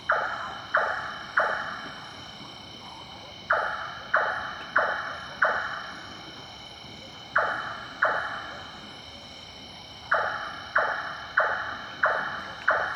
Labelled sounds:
Large-tailed Nightjar (Caprimulgus macrurus)
- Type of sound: song